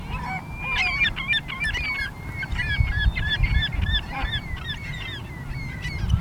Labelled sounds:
American Herring Gull (Larus smithsonianus)
- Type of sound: call
- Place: Dryden (near Ithaca), Tompkins County, New York, United States
- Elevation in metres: 300
- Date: 2016-03-22 17:42